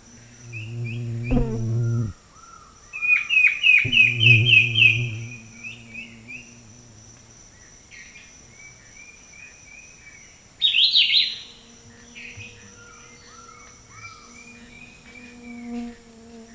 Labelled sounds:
Lawrence's Thrush (Turdus lawrencii)